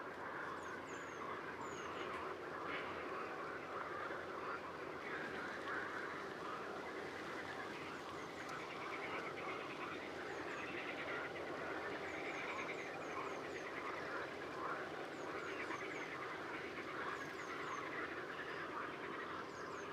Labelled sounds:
Black-headed Penduline Tit (Remiz macronyx)
- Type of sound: call